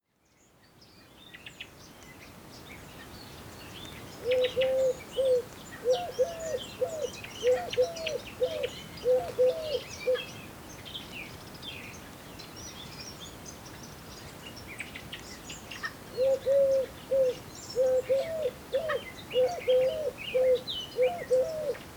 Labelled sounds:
Eurasian Collared Dove (Streptopelia decaocto)
- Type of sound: song
- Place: Luz de Tavira, Tavira, Faro, Portugal
- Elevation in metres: 0
- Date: 2020-01-17 14:54